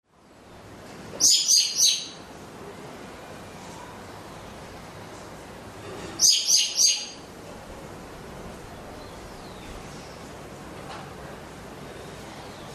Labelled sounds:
Chiguanco Thrush (Turdus chiguanco)
- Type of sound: alarm call
- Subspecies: conradi
- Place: Hoya de Loja - Área Urbana, Ecuador
- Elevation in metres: 2100
- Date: 2014-03-10 18:00